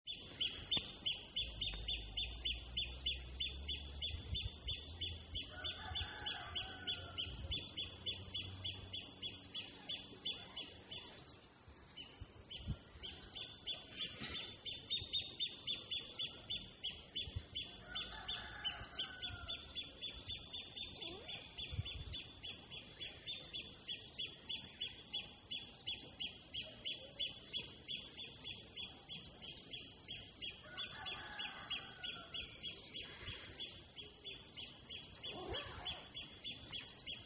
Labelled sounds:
Crowned Hornbill (Lophoceros alboterminatus)
- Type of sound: call, flight call
- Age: adult
- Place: olasiti arusha, Tanzania
- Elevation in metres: 1300
- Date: 2024-03-20 10:32